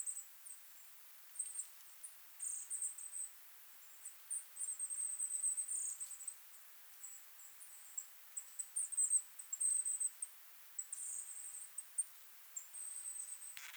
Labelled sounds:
Golden-crowned Kinglet (Regulus satrapa)
- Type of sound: call